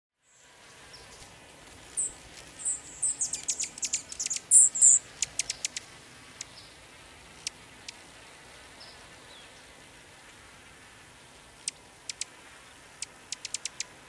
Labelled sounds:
Allen's Hummingbird (Selasphorus sasin)
- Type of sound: flight call
- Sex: male
- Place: Bird and Butterfly Garden, Tijuana River Valley Regional Park, San Diego Co, California, United States
- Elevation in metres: 10
- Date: 2018-11-11 09:04
- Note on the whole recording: male feeding and interacting